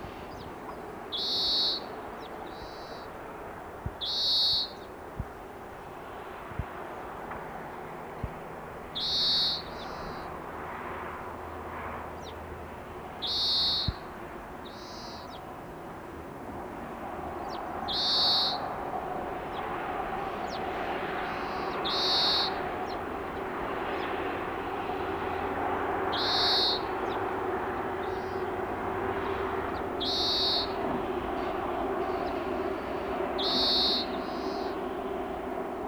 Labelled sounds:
Grey-capped Greenfinch (Chloris sinica)
- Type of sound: call
- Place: Yeongweol, Gangwon-do, South Korea
- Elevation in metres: 240
- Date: 2023-04-23 11:30